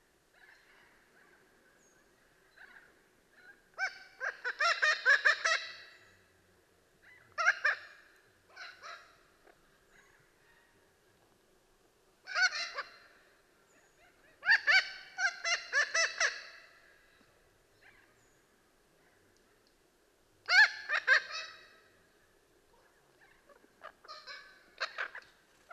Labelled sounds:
Thick-billed Parrot (Rhynchopsitta pachyrhyncha)
- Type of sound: call